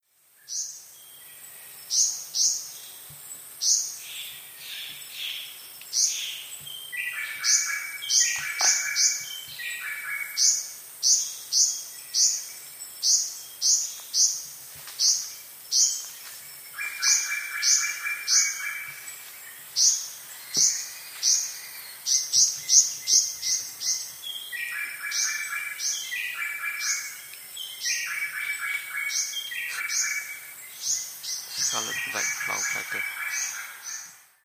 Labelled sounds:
Scarlet-breasted Flowerpecker (Prionochilus thoracicus)
- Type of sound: call
- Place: Samunsam Wildlife Sanctuary, Malaysia
- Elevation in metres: 30
- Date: 2018-06-02 17:00